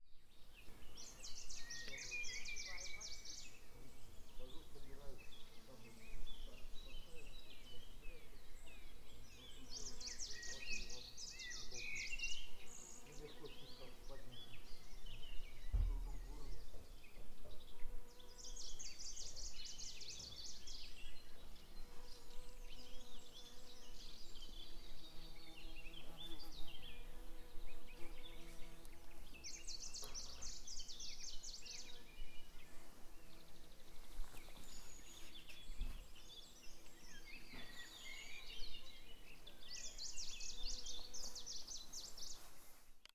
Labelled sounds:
Green Warbler (Phylloscopus nitidus)
- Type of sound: song
- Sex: male
- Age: adult
- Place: Dilijan NP, Armenia
- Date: 2023-05-11 10:00